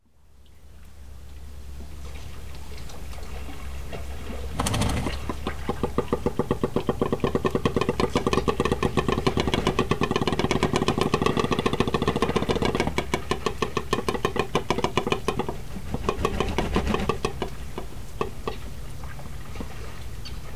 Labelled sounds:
Spotted Shag (Phalacrocorax punctatus)
- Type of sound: call
- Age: adult
- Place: Tawhitinui, Marlborough District, Marlborough, New Zealand
- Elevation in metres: 20
- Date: 2021-07-20 13:30
- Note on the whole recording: Passive recorder left for a few hours at a small Spotted Shag colony where birds just settling down, no eggs yet & most pairs still nest building - this is mainly bill-clapping from a pair probably just settling down